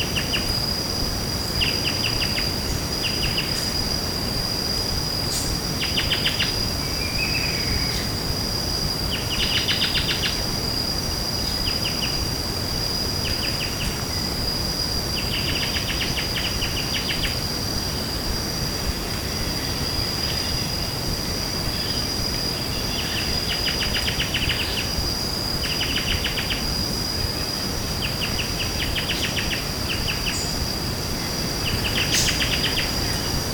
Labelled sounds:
Rufous-margined Antwren (Herpsilochmus rufimarginatus)